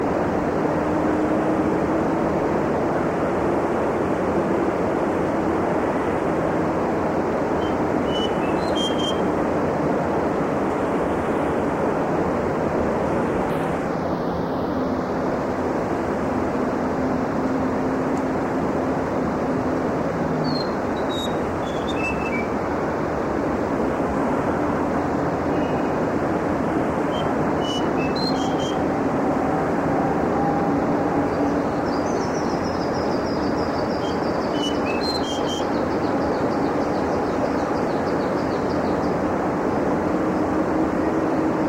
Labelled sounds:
Lesser Ground Robin (Amalocichla incerta)
- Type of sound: song
- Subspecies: brevicauda
- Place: Tembagapura, Freeport, Papua, Indonesia
- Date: 2002-04-14 07:00